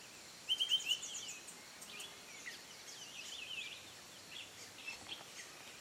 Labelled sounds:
Guira Tanager (Hemithraupis guira)
- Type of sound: song
- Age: adult
- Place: Porto Franco, Maranhão Ecopousada Brasil, Brazil
- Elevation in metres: 280
- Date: 2022-12-01 8:12
- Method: in the hand